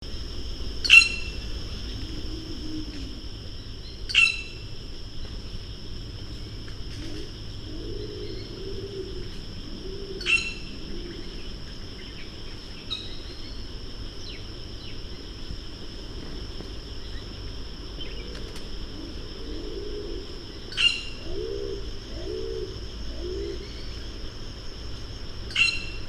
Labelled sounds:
Andaman Treepie (Dendrocitta bayleii)
- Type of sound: call
- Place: Mount Harriet, South Andaman, India
- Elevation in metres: 150
- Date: 2006-12-16 15:50